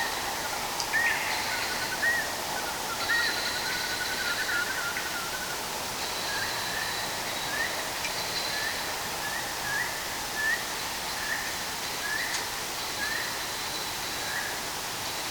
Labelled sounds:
Eurasian Pygmy Owl (Glaucidium passerinum)